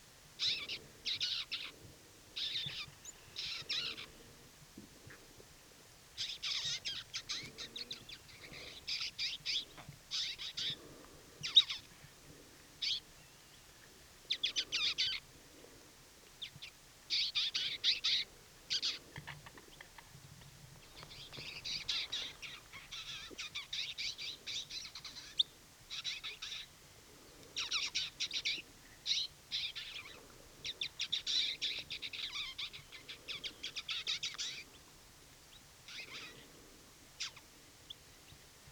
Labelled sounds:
Twite (Linaria flavirostris)
- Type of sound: song